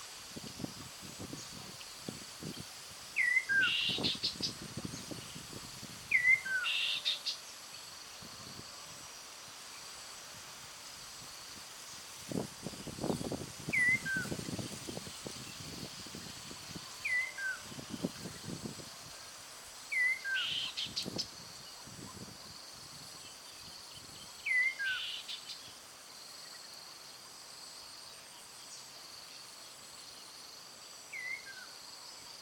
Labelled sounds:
Chestnut-capped Babbler (Timalia pileata)